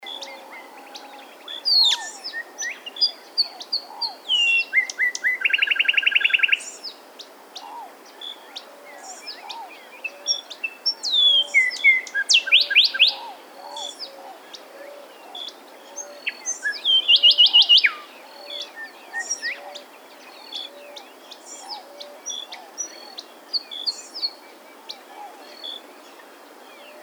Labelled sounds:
Banded Wren (Thryophilus pleurostictus)
- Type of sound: call, song
- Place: La Paz Department, Honduras
- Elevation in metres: 600
- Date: 2020-08-31 07:00